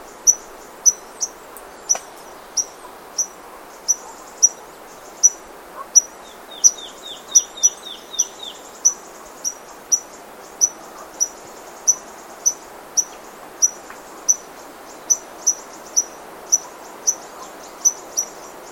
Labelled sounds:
Vinaceous Rosefinch (Carpodacus vinaceus)
- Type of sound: call
- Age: adult
- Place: Balang Shan Road, Wolong, Sichuan, China
- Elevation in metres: 3600
- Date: 2016-06-04 11:00